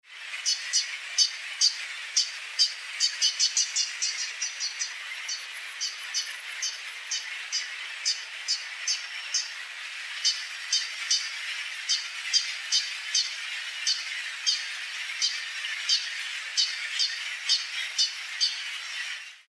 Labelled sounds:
Olive Sunbird (Cyanomitra olivacea)
- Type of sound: alarm call
- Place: Buhoma, Bwindi Impenetrable Forest, Uganda
- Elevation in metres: 1500
- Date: 2015-03-02 09:05
- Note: One agitated adult presumably near nest. Habitat: primary evergreen forest, stream